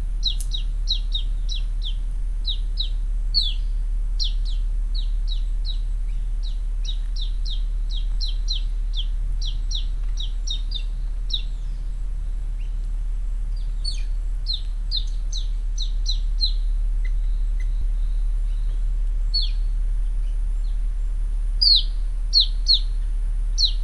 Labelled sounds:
Dot-winged Antwren (Microrhopias quixensis)
- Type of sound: call